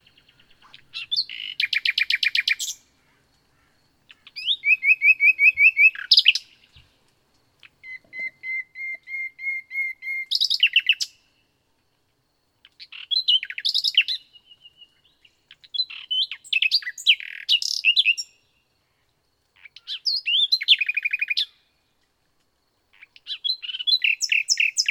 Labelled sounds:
Common Nightingale (Luscinia megarhynchos)
- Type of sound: song
- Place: Azerables, Creuse, Nouvelle-Aquitaine, France
- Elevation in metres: 320
- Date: 2019-06-21 22:00